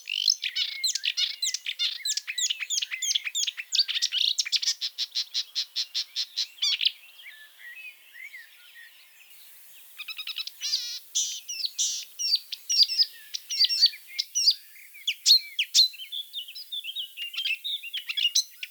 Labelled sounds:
Marsh Warbler (Acrocephalus palustris)
- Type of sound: song